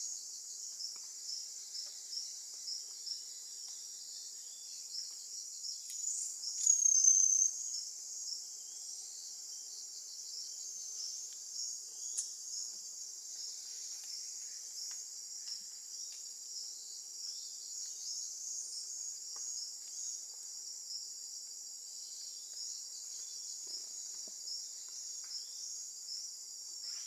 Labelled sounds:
Golden-crowned Spadebill (Platyrinchus coronatus)
- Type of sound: song